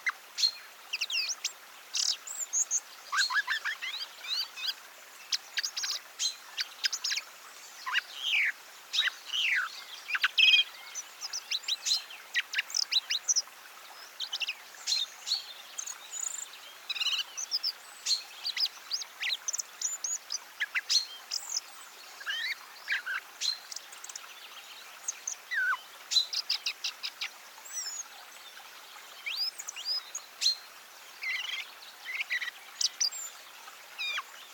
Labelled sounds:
Song Thrush (Turdus philomelos)
- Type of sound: subsong